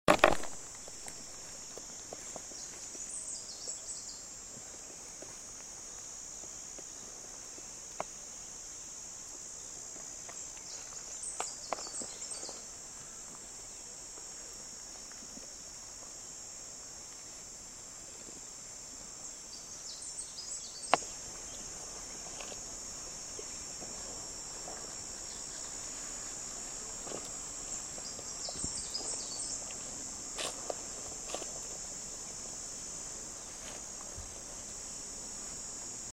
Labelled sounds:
Humblot's Sunbird (Cinnyris humbloti)
- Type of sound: song
- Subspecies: mohelicus
- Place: Djando, Comoros
- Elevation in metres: 160
- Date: 2014-12-08 16:00
- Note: Duller plumaged than the Grande Comore taxon, would be interested to see genetic work on what it really is